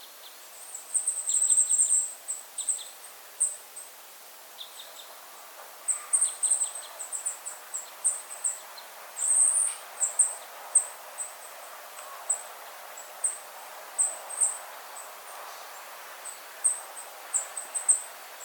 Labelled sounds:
Golden-crowned Kinglet (Regulus satrapa)
- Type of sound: call
- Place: Raccoon Pt Rd, Orcas Island, San Juan County, Washington, United States
- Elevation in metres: 100
- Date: 2020-08-16 07:30